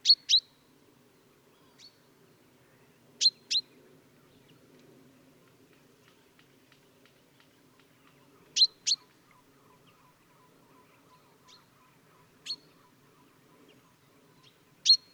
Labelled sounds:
Common Chaffinch (Fringilla coelebs)
- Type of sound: call